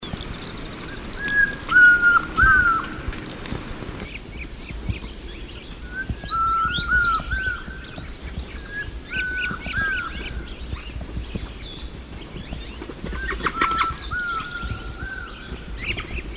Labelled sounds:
Chestnut-crowned Antpitta (Grallaria ruficapilla)
- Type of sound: song
- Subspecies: connectens
- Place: Loja: Celica mts.: w-slope between Celica and Guachanamá, Ecuador
- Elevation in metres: 2450
- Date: 1991-04-12